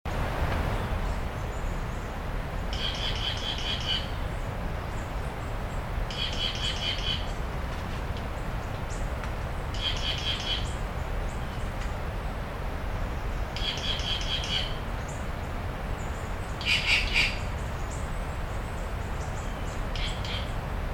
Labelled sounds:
Inca Jay (Cyanocorax yncas)